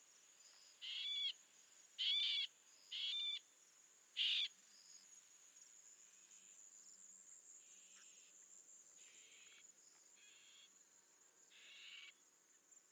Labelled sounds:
Chinese Grassbird (Graminicola striatus)
- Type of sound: call